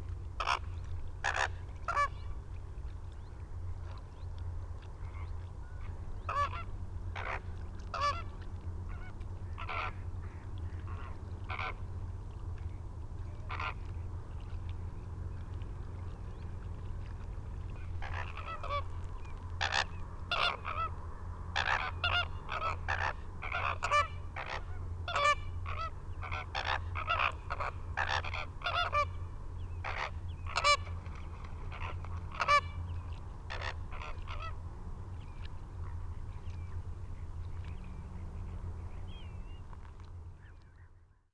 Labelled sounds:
Greater Flamingo (Phoenicopterus roseus)
- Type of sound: call